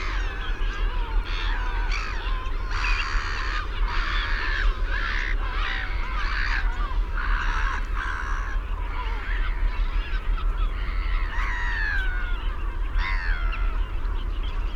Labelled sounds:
Black-headed Gull (Chroicocephalus ridibundus)
- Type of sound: call